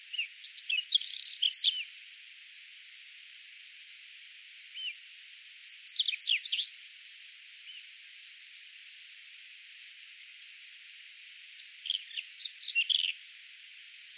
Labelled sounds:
Whinchat (Saxicola rubetra)
- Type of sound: song